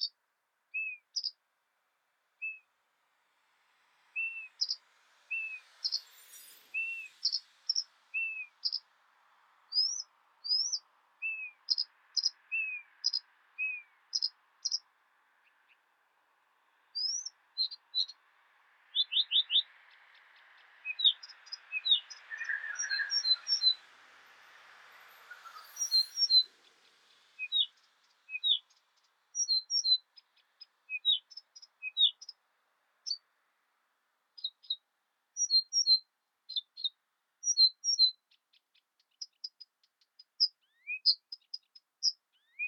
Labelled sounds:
Blyth's Reed Warbler (Acrocephalus dumetorum)
- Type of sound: song